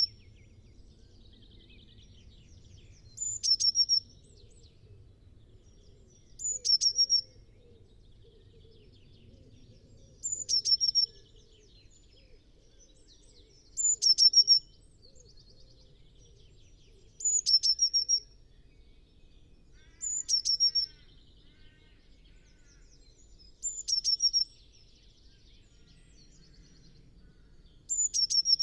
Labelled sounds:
Eurasian Blue Tit (Cyanistes caeruleus)
- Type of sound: call